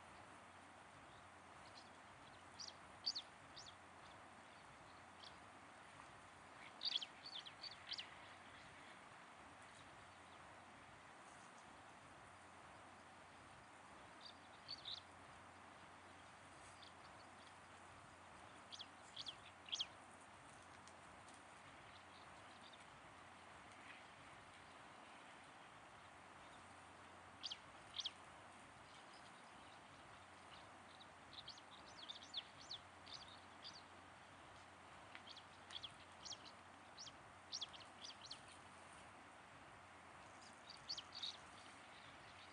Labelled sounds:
Japanese Murrelet (Synthliboramphus wumizusume)